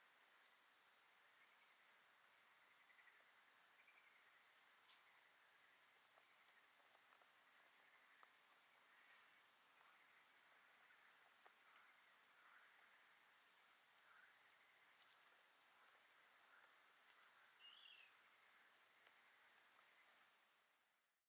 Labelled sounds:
Water Rail (Rallus aquaticus)
- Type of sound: nocturnal flight call